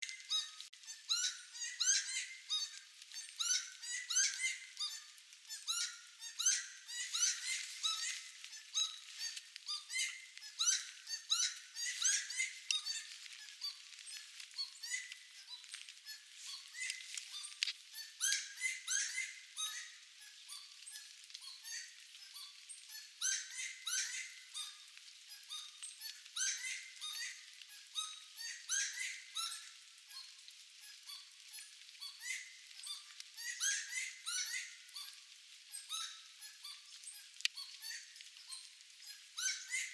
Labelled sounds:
Slaty-breasted Wood Rail (Aramides saracura)
- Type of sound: duet, song
- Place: Jardim Botanico, Rio de Janeiro, Brazil
- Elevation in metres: 20
- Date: 2016-11-04 15:15
- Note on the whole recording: Calls from a couple of birds in the rain. Recording filtered for clarity